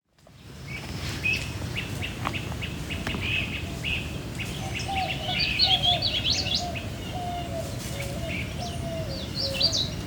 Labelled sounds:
Great Crested Flycatcher (Myiarchus crinitus)
- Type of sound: call
- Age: adult
- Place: Sabine Woods, Texas, United States
- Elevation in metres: 0
- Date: 2023-05-03 08:07
- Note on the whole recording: natural vocalization from deciduous woods